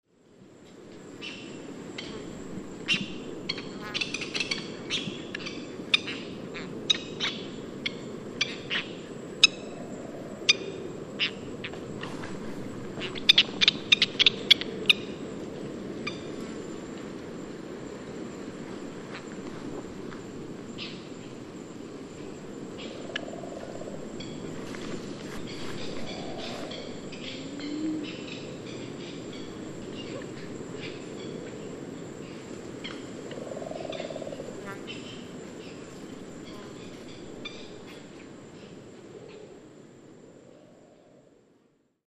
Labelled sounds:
White-tailed Tropicbird (Phaethon lepturus)
- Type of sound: call, song
- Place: Tengatangi, Atiu, Cook Islands, New Zealand
- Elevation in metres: 20
- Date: 2012-07-30 14:47
- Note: aAbout 4 birds flying over coastal rainforest (potential breeding habitat). Recording equipment: Telinga Pro 7 Stereo Dat Mic, Sound Devices 702